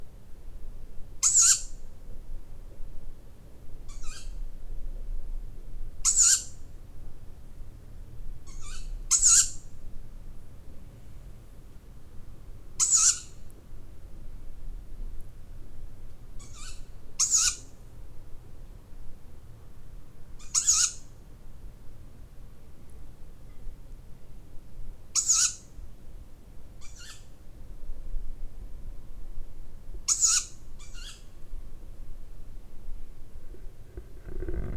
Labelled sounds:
Tawny Owl (Strix aluco)
- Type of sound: begging call
- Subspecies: sylvatica
- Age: juvenile
- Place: Ryedale District (near Helperthorpe), North Yorkshire, England, United Kingdom
- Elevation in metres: 80
- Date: 2012-08-04 22:55
- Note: Two Tawny owl fledglings ... parabolic reflector ... not filtered